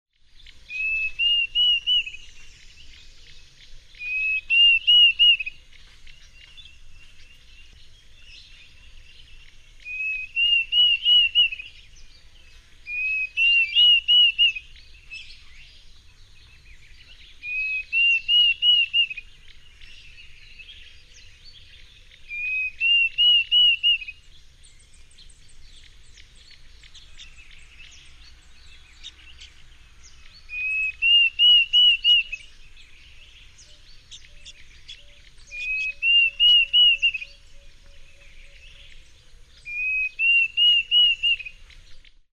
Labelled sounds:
Diederik Cuckoo (Chrysococcyx caprius)
- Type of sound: song
- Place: Atewa Farmbush, Sagyimase, Ghana
- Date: 2022-03-12 09:00